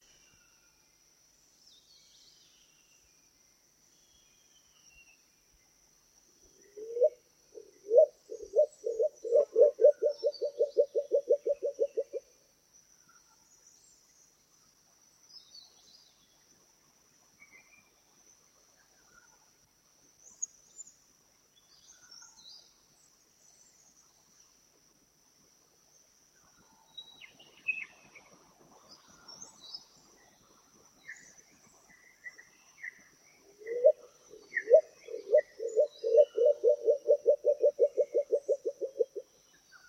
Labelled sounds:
Black Cuckoo-Dove (Turacoena modesta)
- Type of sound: song
- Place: Melihara, near Los Palos, East Timor
- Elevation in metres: 430
- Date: 2005-05-15